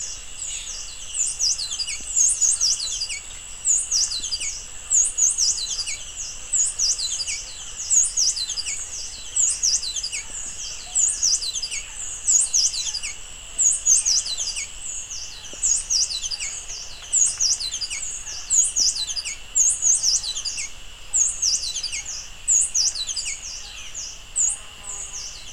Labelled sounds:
Streak-throated Hermit (Phaethornis rupurumii)
- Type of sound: song
- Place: Lower Rio Caura area, Bolivar, Venezuela
- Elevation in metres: 50
- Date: 1997-03-26 16:00
- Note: ID certainty 100%. (Archiv. tape 55 side B track 3 seq. B)